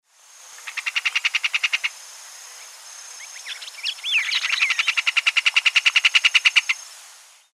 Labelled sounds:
Ringed Kingfisher (Megaceryle torquata)
- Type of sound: call
- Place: San Javier, Santa Fe, Argentina
- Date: 2007-03-15